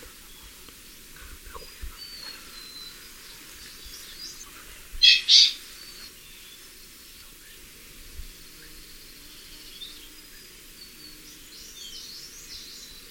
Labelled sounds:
Golden Pheasant (Chrysolophus pictus)
- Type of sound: call